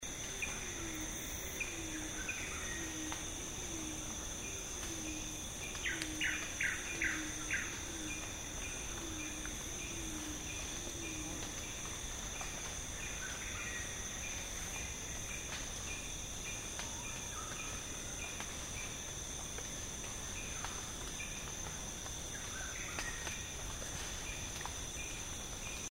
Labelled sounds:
Afep Pigeon (Columba unicincta)
- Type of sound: call
- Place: Lope, Ogooue-Ivindo, Gabon
- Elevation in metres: 360
- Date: 2018-09-29 08:30